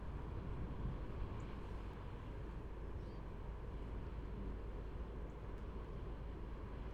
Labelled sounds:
Little Bunting (Emberiza pusilla)
- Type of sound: flight call
- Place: Nabben, Skanör-Falsterbo, Vellinge Municipality, Skåne County, Sweden
- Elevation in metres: 0
- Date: 2023-10-08 06:58
- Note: Two calls of a flyby (migrating) little bunting. Bird not seen, but briefly heard in the morning nortwesterly wind. Probably migrating WNW